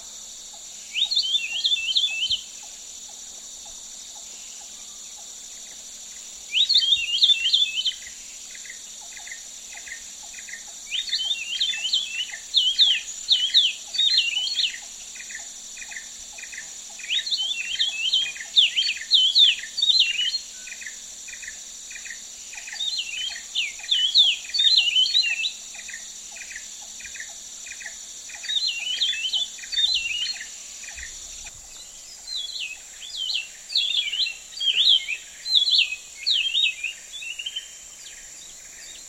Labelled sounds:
Puff-backed Bulbul (Euptilotus eutilotus)
- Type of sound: song